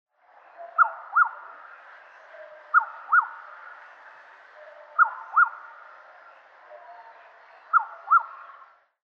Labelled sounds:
Freckled Nightjar (Caprimulgus tristigma)
- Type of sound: song
- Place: Negash lodge, Ethiopia
- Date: 2015-12-20 19:00